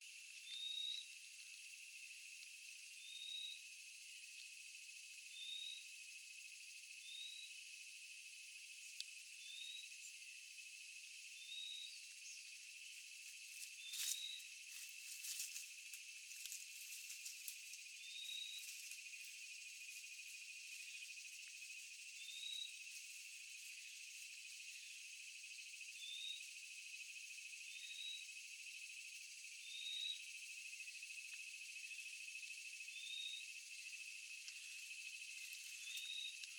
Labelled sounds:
Tawny-crowned Greenlet (Tunchiornis ochraceiceps)
- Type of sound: call
- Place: Refugio Bartola, El Castillo, Departamento de Río San Juan, Nicaragua
- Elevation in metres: 70
- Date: 2017-03-09 17:45